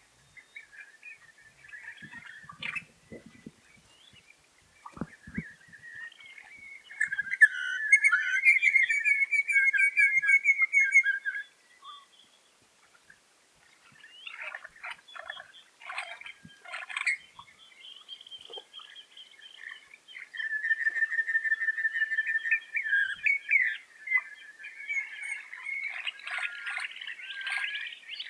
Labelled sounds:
Spiny-cheeked Honeyeater (Acanthagenys rufogularis)